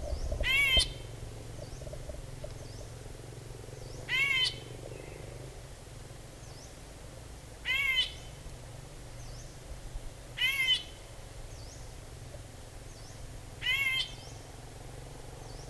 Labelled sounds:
Grey-eyed Bulbul (Iole propinqua)
- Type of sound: call